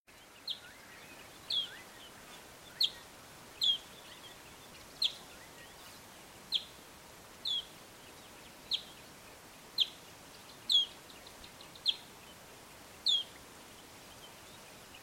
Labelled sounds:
Amethyst Sunbird (Chalcomitra amethystina)
- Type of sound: call
- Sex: male
- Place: Grahamstown, Western District, Eastern Cape, South Africa
- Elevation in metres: 440
- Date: 2018-10-15 10:30
- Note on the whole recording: Male bird seen calling from a dead shrub on the roadside in springtime